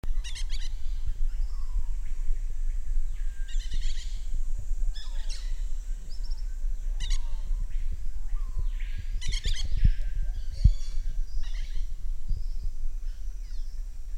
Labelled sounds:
Painted Parakeet (Pyrrhura picta)
- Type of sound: flight call
- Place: Presidente Figueiredo, Amazonas, Brazil
- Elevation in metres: 40
- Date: 2010-09-30 09:00